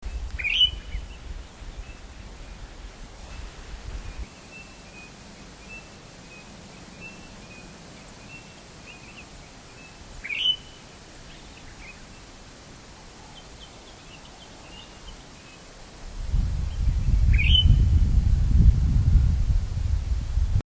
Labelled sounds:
Sombre Greenbul (Andropadus importunus)
- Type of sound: call
- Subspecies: insularis
- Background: White-browed Robin Chat (call)
- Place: Msambweni, Kenya
- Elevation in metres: 10
- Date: 2011-02-01 09:00